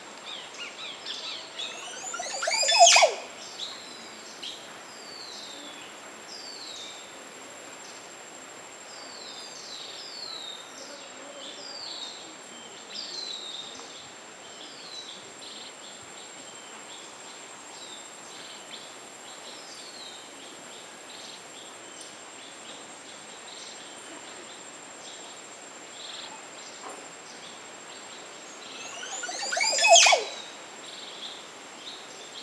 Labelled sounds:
Montezuma Oropendola (Psarocolius montezuma)
- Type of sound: song
- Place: Cureña, Sarapiqui, Heredia Province, Costa Rica
- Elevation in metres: 280
- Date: 2024-02-07 07:30